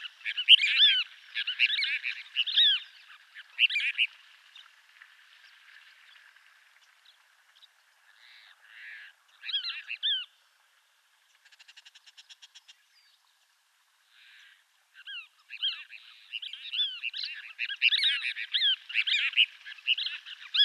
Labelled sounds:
Cassin's Kingbird (Tyrannus vociferans)